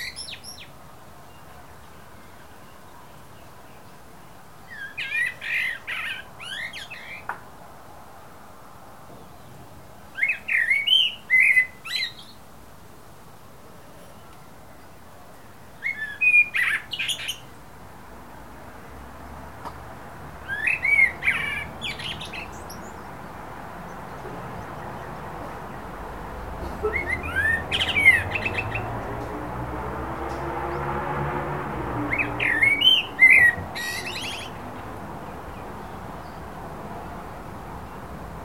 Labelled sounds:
Common Blackbird (Turdus merula)
- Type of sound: song